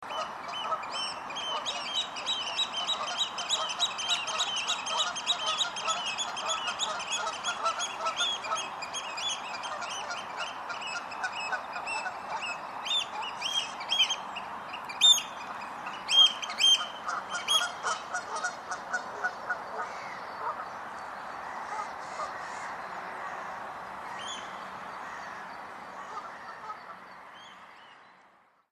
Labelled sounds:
Eurasian Oystercatcher (Haematopus ostralegus)
- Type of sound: call, flock
- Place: Genneper Parken, Eindhoven, Noord-Brabant, Netherlands
- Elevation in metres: 20
- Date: 2020-03-16 06:44